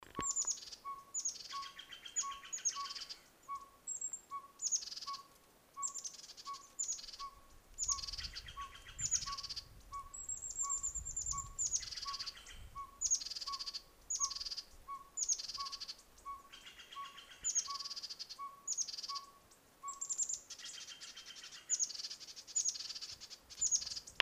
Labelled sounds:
Mountain Pygmy Owl (Glaucidium gnoma)
- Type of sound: alarm call, call
- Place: Ida Canyon, Huachuca Mountains, AZ, United States
- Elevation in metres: 1900
- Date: 2016-04-24 10:00